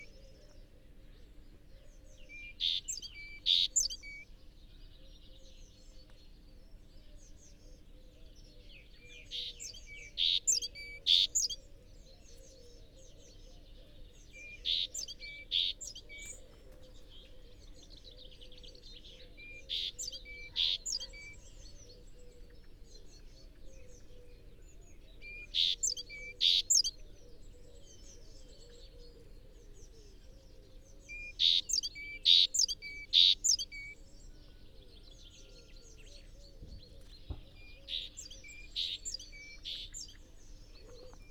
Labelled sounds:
Great Tit (Parus major)
- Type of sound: call
- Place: Ryedale District (near Helperthorpe), North Yorkshire, England, United Kingdom
- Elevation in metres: 80
- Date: 2018-02-24 06:02